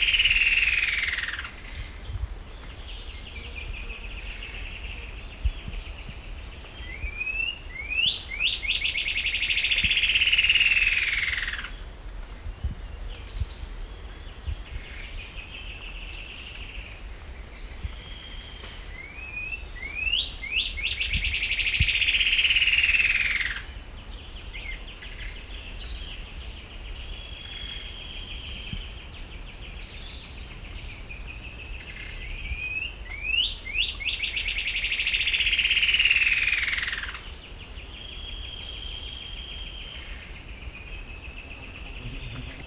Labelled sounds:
Cinereous Antshrike (Thamnomanes caesius)
- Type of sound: song